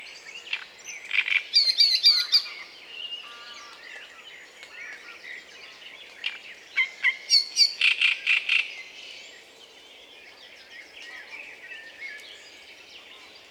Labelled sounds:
Great Reed Warbler (Acrocephalus arundinaceus)
- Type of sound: song
- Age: adult
- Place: Hersfeld-Rotenburg (near Wildeck), Kassel, Hessen, Germany
- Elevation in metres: 220
- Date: 2022-05-31 19:00